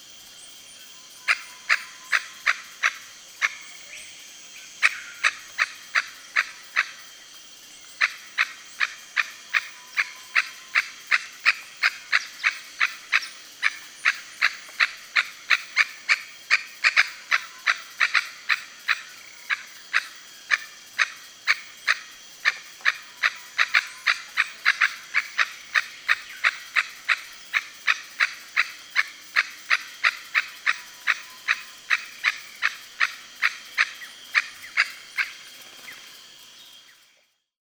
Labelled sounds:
Red-necked Aracari (Pteroglossus bitorquatus)
- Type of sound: call